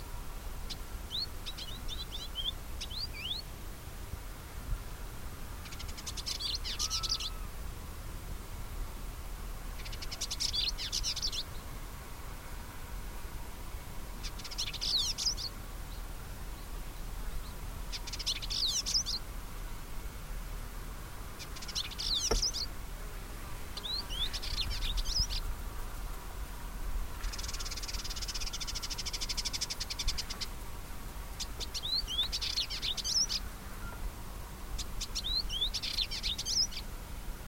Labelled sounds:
Village Indigobird (Vidua chalybeata)
- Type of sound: song